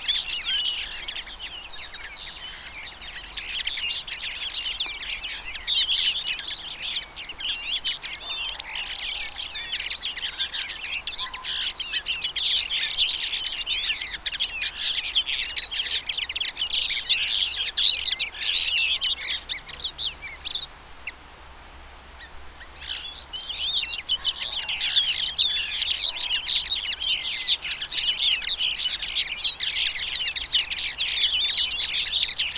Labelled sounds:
Common Linnet (Linaria cannabina)
- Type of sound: subsong